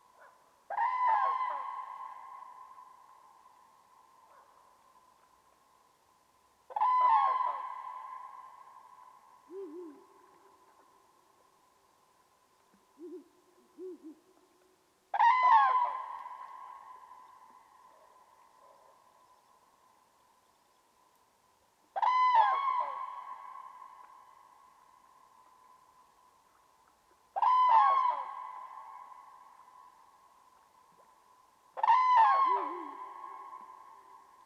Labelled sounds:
Common Crane (Grus grus)
- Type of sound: call